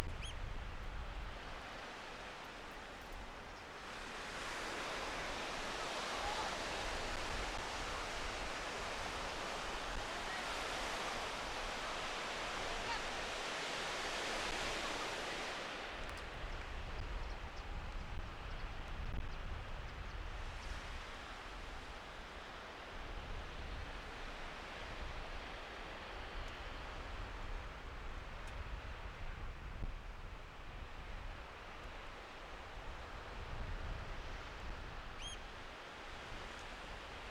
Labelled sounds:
Eurasian Oystercatcher (Haematopus ostralegus)
- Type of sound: call
- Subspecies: ostralegus
- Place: White Strand Beach, Miltown Malbay, County Clare, Ireland
- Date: 2018-08-18 12:00
- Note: Called intermittently on the beach